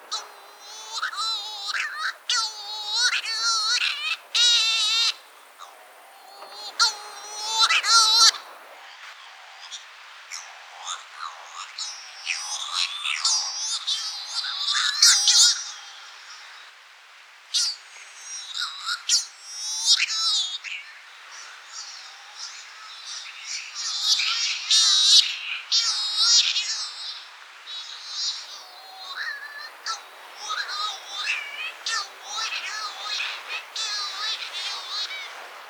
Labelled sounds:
Scopoli's Shearwater (Calonectris diomedea)
- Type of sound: song
- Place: Hyères, Var, Provence-Alpes-Côte d'Azur, France
- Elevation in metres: 0
- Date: 2017-06-18 20:00